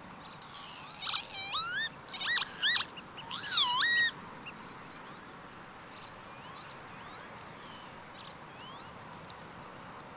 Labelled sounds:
Northern Lapwing (Vanellus vanellus)
- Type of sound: nocturnal flight call